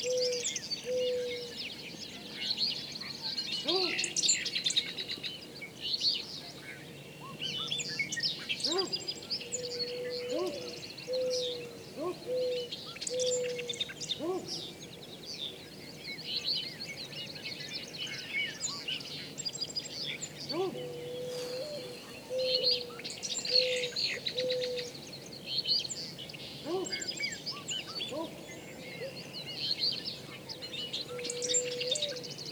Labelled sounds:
Bobolink (Dolichonyx oryzivorus)
- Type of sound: song